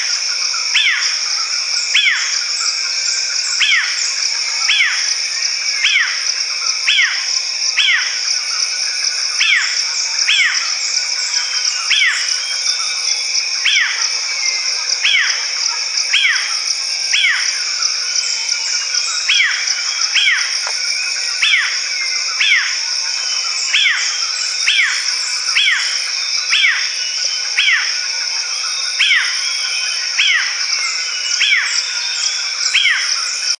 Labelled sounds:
Sjöstedt's Greenbul (Baeopogon clamans)
- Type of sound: call